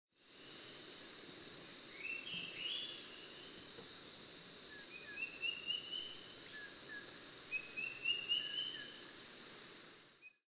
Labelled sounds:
Blue-eared Kingfisher (Alcedo meninting)
- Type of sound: call
- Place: Lower Kinabatangan River, Sabah, Borneo, Malaysia
- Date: 2017-02-12 11:00